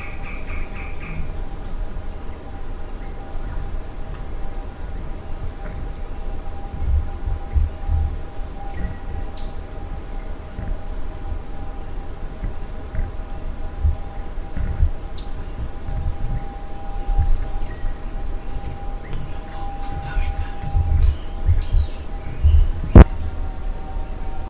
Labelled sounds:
Flavescent Flycatcher (Myiophobus flavicans)
- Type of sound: song